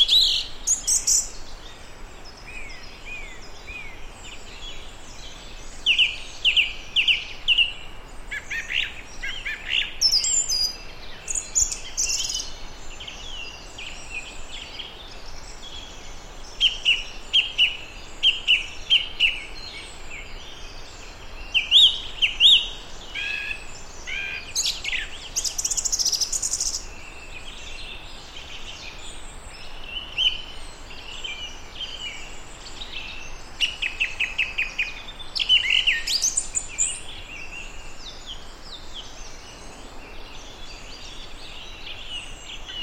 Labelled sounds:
Song Thrush (Turdus philomelos)
- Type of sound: song